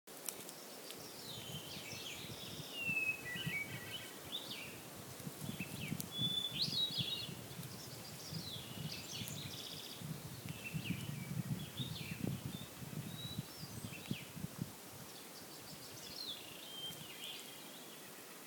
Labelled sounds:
Hermit Thrush (Catharus guttatus)
- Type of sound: song
- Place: Madera Canyon, Santa Cruz Co., Arizona, United States
- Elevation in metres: 1500
- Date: 2013-06-01 12:00